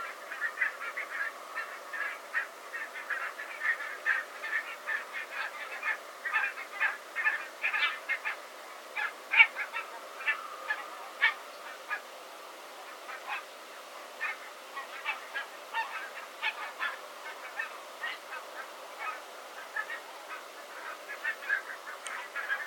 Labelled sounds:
Barnacle Goose (Branta leucopsis)